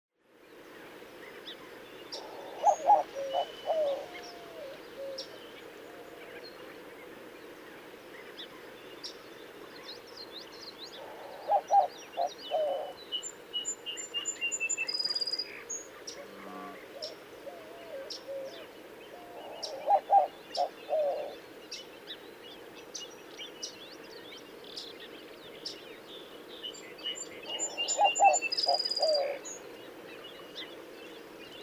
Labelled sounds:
White-winged Dove (Zenaida asiatica)
- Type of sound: song
- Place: Schrimpf Road, by Salton Sea, Calipatria, California, United States
- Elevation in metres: -70
- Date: 2011-06-10 18:23